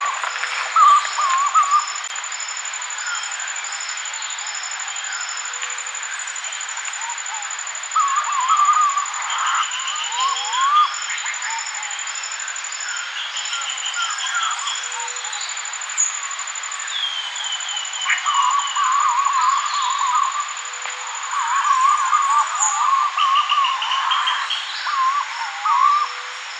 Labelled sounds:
Purple-throated Fruitcrow (Querula purpurata)
- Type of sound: call
- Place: Rio Canandé Reserve, Esmeraldas, Ecuador
- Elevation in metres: 300
- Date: 2012-03-20 8:41